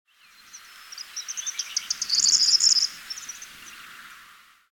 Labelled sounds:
Corn Bunting (Emberiza calandra)
- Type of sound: song
- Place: Tyrnävä, Northern Ostrobothnia, Finland
- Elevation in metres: 20
- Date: 2008-06-18